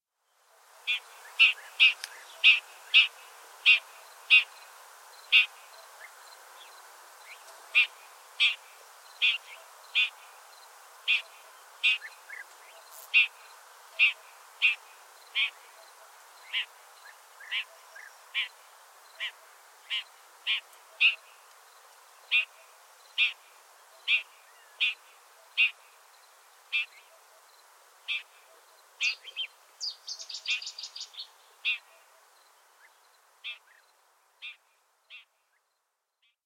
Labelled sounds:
Red-backed Shrike (Lanius collurio)
- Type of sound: song
- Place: Borgo, Haute-Corse, Corse, France
- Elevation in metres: 0
- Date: 2019-05-24 08:30